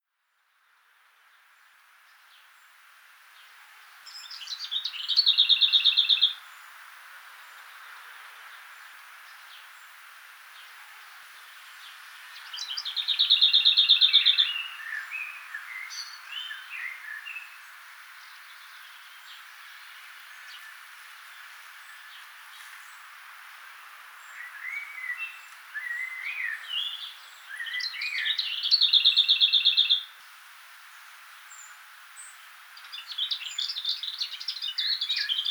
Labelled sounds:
Lesser Whitethroat (Curruca curruca)
- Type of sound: song
- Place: Ten Boer, Ten Boer, Groningen, Netherlands
- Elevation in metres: 0
- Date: 2019-06-01 10:10